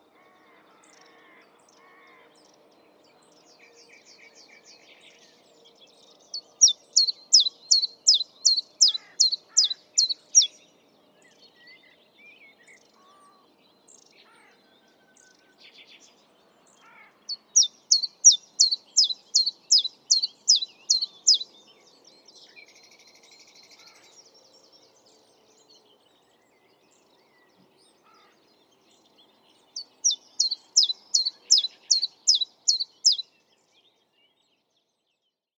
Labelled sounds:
Common Chiffchaff (Phylloscopus collybita)
- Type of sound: song